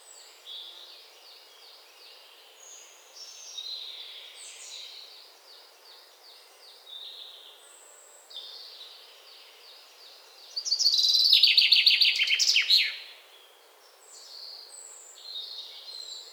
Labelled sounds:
Common Chaffinch (Fringilla coelebs)